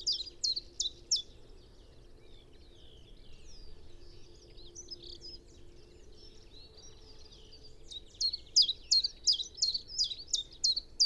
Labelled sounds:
Common Chiffchaff (Phylloscopus collybita)
- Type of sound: song